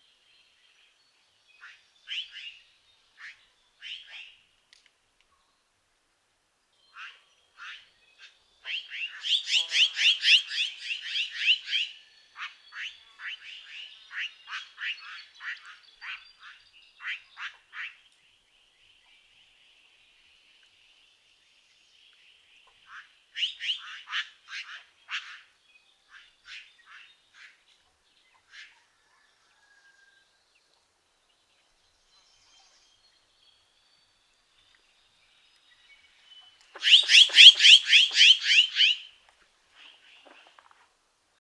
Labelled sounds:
Transvolcanic Jay (Aphelocoma ultramarina)
- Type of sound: call